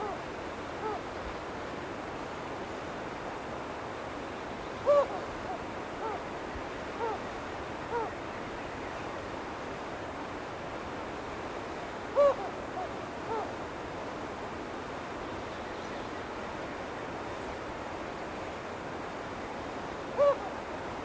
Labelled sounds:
Jocotoco Antpitta (Grallaria ridgelyi)